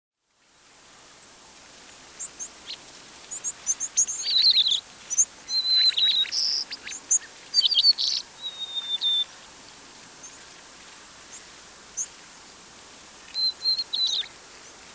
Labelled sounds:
White-crowned Sparrow (Zonotrichia leucophrys)
- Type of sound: call, song
- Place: road 315, Balmorhea, Reeves County, Texas, United States
- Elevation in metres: 950
- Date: 2018-02-17 05:41